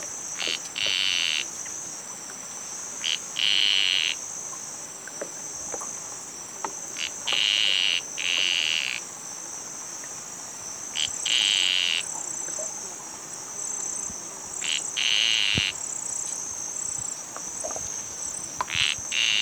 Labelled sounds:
White-bellied Spinetail (Mazaria propinqua)
- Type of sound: call